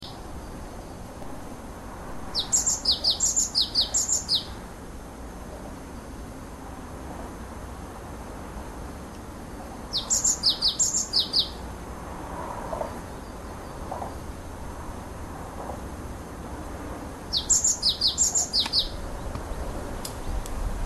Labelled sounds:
Japanese Tit (Parus minor)
- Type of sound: song
- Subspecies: minor
- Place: Mangwol-dong, Gwangju, South Korea
- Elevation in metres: 240
- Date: 2014-06-28 09:30